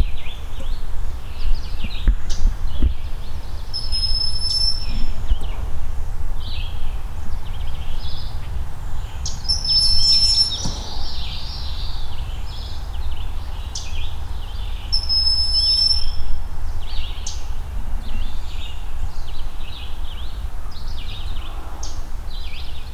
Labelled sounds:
Mourning Warbler (Geothlypis philadelphia)
- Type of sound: call